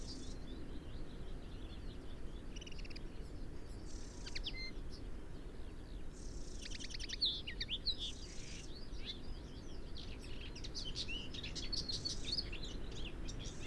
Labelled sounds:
Common Linnet (Linaria cannabina)
- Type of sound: song
- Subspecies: cannabina
- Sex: male
- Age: adult
- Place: Ryedale District (near Helperthorpe), North Yorkshire, England, United Kingdom
- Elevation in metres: 80
- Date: 2020-04-21 06:21
- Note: Linnet song ... dpa 4060s in parabolic to MixPre3 ... not filtered ... background noise